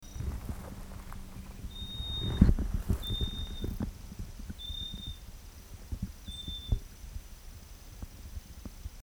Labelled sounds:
Lesser Nothura (Nothura minor)
- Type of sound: song
- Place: Pompéu, Minas Gerais, Brazil
- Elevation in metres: 650
- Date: 2022-03-05 07:00